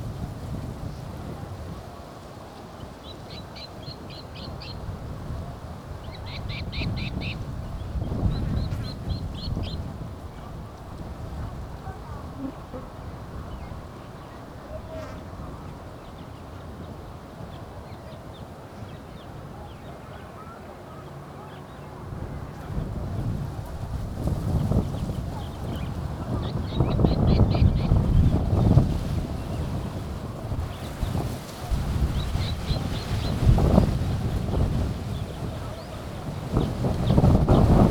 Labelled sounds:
Scissor-tailed Kite (Chelictinia riocourii)
- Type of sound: call